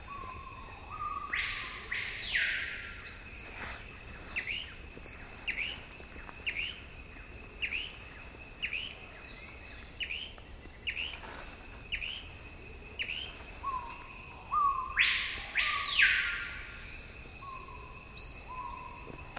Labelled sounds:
Opal-crowned Manakin (Lepidothrix iris)
- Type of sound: call, song
- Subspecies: iris
- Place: Parque Ecológico de Gunma, Santa Bárbara do Pará, State of Pará, Brazil
- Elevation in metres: 40
- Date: 2015-02-06 06:30
- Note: in undisturbed primary forest, with Nargila Moura & Noah Strycker